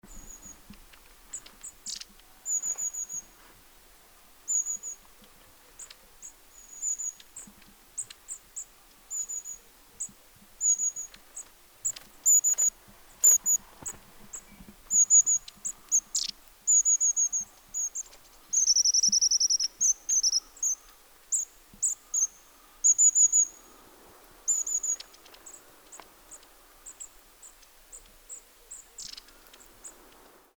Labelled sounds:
Long-tailed Tit (Aegithalos caudatus)
- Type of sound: call
- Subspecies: caudatus
- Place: Biebrza Marshes, Kapice, Poland
- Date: 2010-02-20 11:00
- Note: Call of single bird flying above searching for contact with others